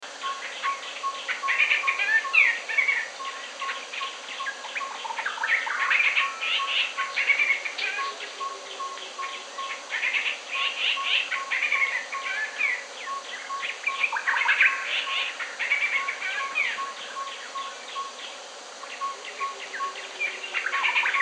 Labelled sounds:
Grey-olive Greenbul (Phyllastrephus cerviniventris)
- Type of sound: song
- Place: Mokwazi Forest, nr Chibaka, Nkhata Bay, Northern Region, Malawi
- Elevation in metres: 600
- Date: 2015-12-03 06:58
- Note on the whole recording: Originally identified as Terrestrial Brownbul and I am not totally convinced about the identication as Grey-olive Greenbul